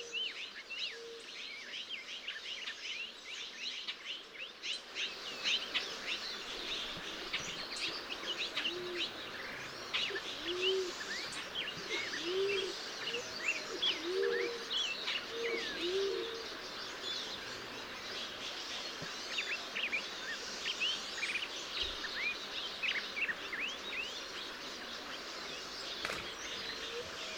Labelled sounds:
Band-tailed Pigeon (Patagioenas fasciata)